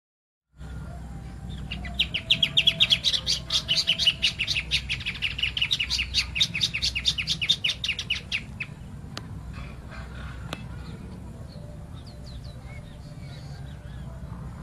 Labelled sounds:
Band-tailed Hornero (Furnarius figulus)
- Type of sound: song/dueto
- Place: Pão de Açúcar-alagoas-Brasil, Brazil
- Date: 2011-12-14 1:39
- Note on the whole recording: gravado na lagoa do finado Armando machado. Pão de Açúcar-Alagoas-Brasil